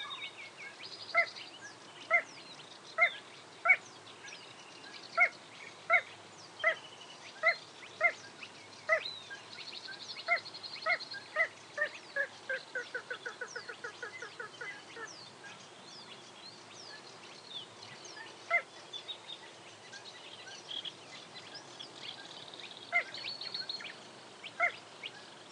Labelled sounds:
Little Crake (Zapornia parva)
- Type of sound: song